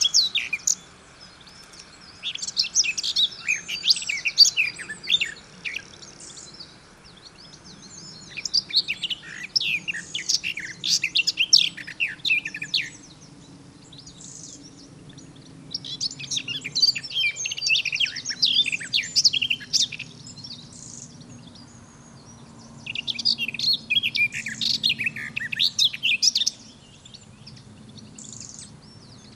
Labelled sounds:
Garden Warbler (Sylvia borin)
- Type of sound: song